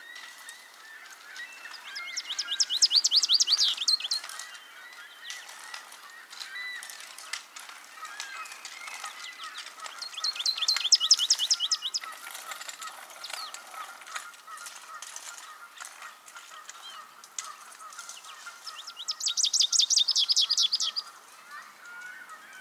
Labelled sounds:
American Goldfinch (Spinus tristis)
- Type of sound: song